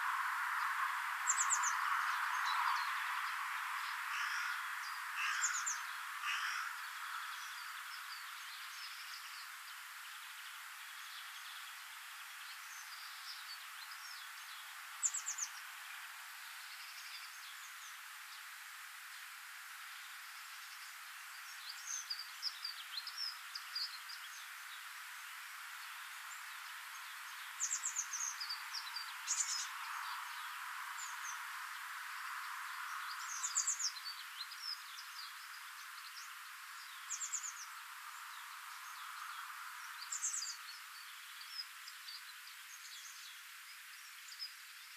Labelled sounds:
Eurasian Blue Tit (Cyanistes caeruleus)
- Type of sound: call